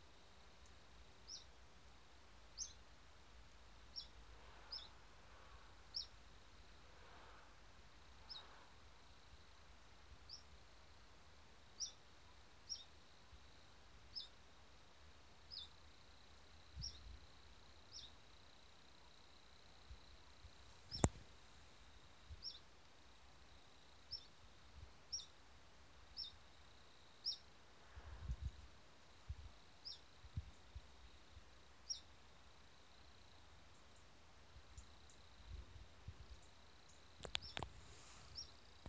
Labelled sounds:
Common Chiffchaff (Phylloscopus collybita)
- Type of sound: call